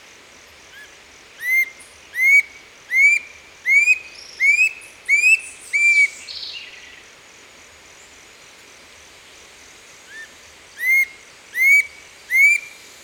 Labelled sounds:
Grey-hooded Attila (Attila rufus)
- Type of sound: song